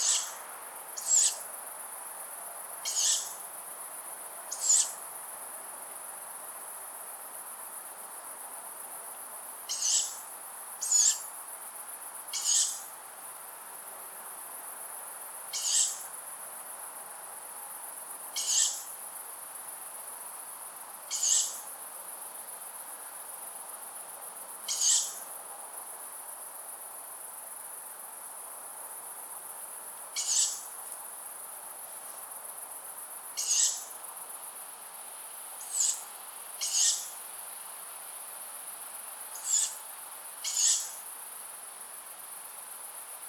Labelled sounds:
Tawny Owl (Strix aluco)
- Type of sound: begging call